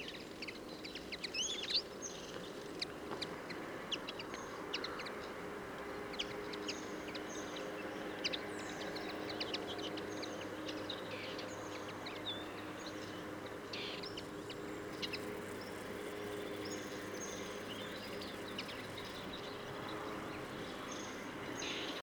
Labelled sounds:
Common Linnet (Linaria cannabina)
- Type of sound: flight call